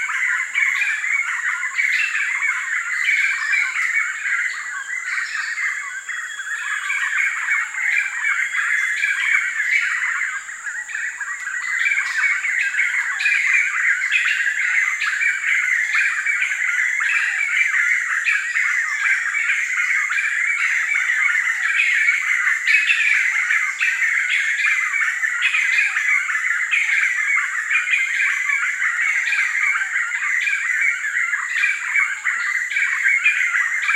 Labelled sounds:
Black-fronted Nunbird (Monasa nigrifrons)